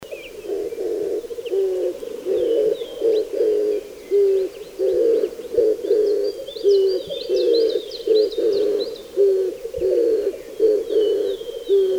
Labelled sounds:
Oriental Turtle Dove (Streptopelia orientalis)
- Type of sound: song
- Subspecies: meena
- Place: Dzhukey, Kazakhstan
- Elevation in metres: 398
- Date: 2011-05-08 05:38